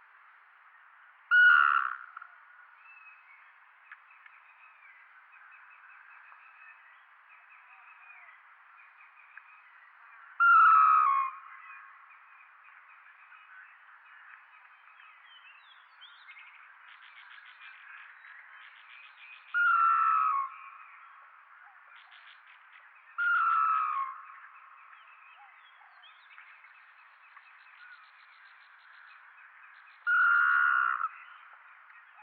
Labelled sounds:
White-shouldered Ibis (Pseudibis davisoni)
- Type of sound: call